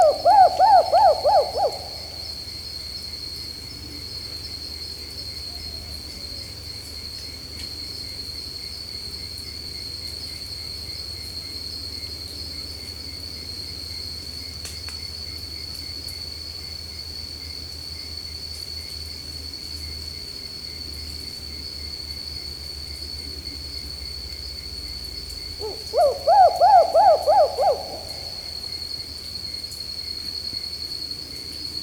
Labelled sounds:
Mottled Owl (Strix virgata)